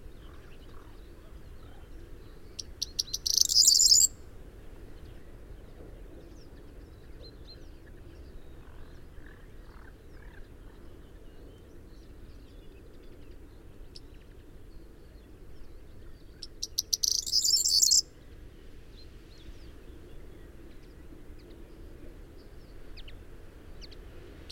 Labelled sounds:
Corn Bunting (Emberiza calandra)
- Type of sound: song